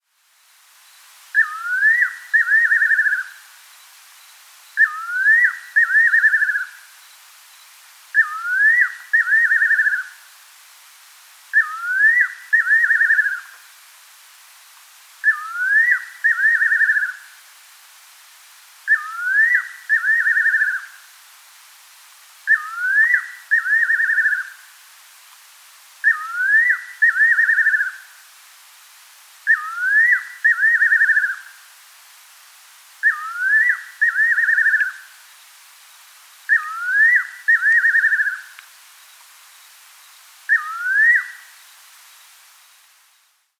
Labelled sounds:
Fiery-necked Nightjar (Caprimulgus pectoralis)
- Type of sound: song
- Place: Southwell district, upper Kariega River, Eastern Cape, South Africa
- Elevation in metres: 240
- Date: 2019-08-05 18:28
- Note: Calling in scrubby bush in a deep valley